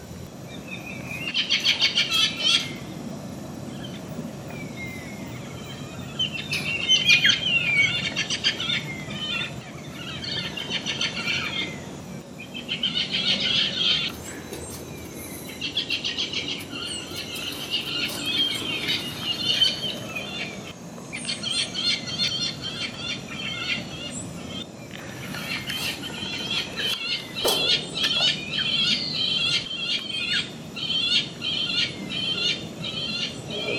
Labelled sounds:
Red-fan Parrot (Deroptyus accipitrinus)
- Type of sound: song
- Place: Manaus, Amazonas, Brazil
- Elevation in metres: 110
- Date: 2019-07-30 7:36